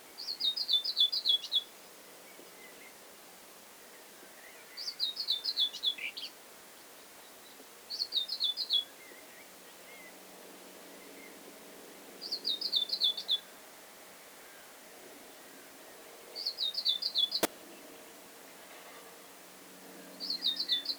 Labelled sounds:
Common Whitethroat (Curruca communis)
- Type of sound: song